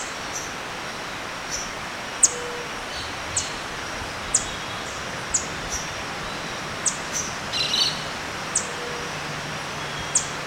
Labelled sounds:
American Redstart (Setophaga ruticilla)
- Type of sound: call